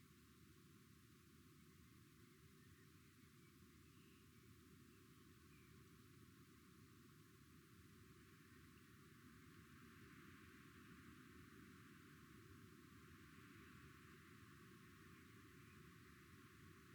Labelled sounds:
Common Blackbird (Turdus merula)
- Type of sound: dawn song